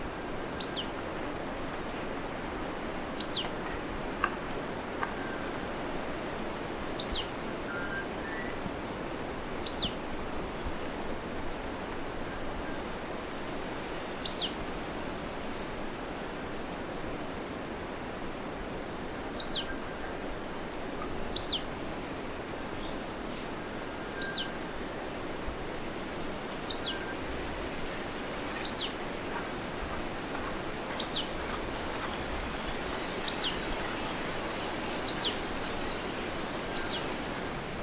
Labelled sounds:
Buff-breasted Sabrewing (Campylopterus duidae)
- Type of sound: call
- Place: Caracaraí, Roraima, Brazil
- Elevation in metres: 1000
- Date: 2016-02-02 07:00